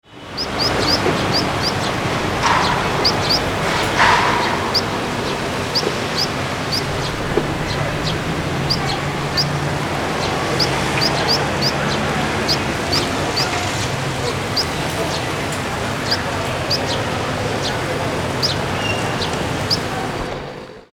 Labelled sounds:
Dusky Munia (Lonchura fuscans)
- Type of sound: call
- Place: Palangkaraya, Central Kalimantan, Borneo, Indonesia
- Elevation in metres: 20
- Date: 2012-09-12 11:00
- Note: Single in a tree at Palangkaraya airport